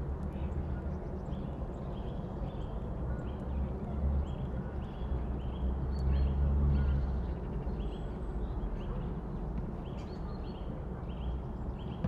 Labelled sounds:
Eurasian Nuthatch (Sitta europaea)
- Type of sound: call
- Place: L'vivs'ka city council (near L'viv), Lviv Oblast, Ukraine
- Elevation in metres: 340
- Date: 2024-03-09 11:30